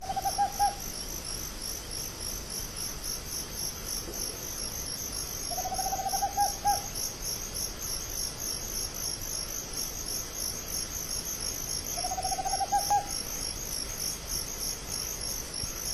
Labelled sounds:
Tropical Screech Owl (Megascops choliba)
- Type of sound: song
- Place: Arroyo Mataojo -Salto, Uruguay
- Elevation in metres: 140
- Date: 2011-10-21 21:00